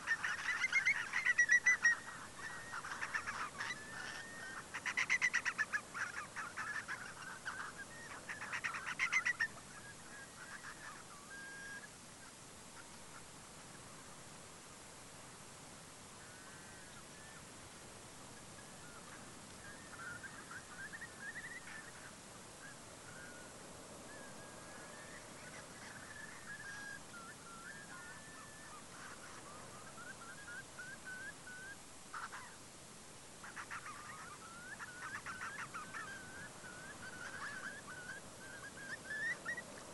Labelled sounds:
Eurasian Whimbrel (Numenius phaeopus)
- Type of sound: chatter